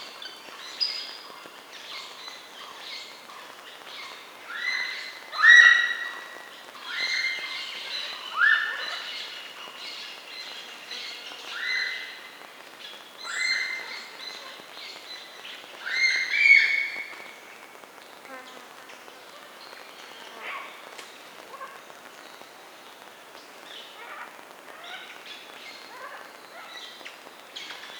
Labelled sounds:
Tickell's Brown Hornbill (Anorrhinus tickelli)
- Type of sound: call